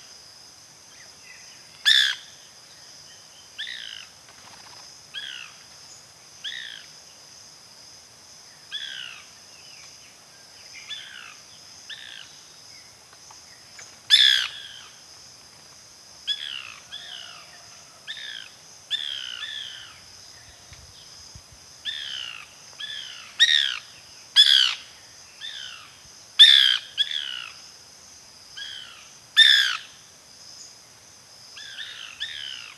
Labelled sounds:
White Woodpecker (Melanerpes candidus)
- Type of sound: call